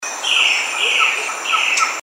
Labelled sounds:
Cocoa Woodcreeper (Xiphorhynchus susurrans)
- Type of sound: call
- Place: Bosque del Rio Tigre Lodge, Osa Peninsula, Costa Rica
- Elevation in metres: 100
- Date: 2012-07-01
- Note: Not seen, Baird's Trogon starts to sing at the end. Corrected from Spotted to Cocoa Woodcreeper by Patrick O'Donnell